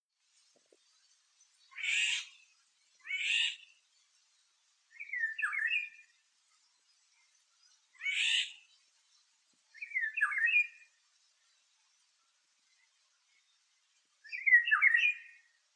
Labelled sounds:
Eurasian Golden Oriole (Oriolus oriolus)
- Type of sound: call, song
- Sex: male
- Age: adult
- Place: Lapovci, Općina Trnava, Osječko-baranjska županija, Croatia
- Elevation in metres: 140
- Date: 2021-05-08 11:30